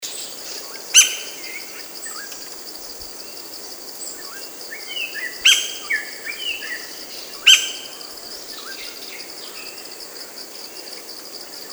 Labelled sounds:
Laced Woodpecker (Picus vittatus)
- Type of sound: call
- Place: Dong Nai, Tân Phú, Đồng Nai, Vietnam
- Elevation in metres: 120
- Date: 2018-03-21 14:45
- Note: 4 birds at forest edge, along river. One bird calling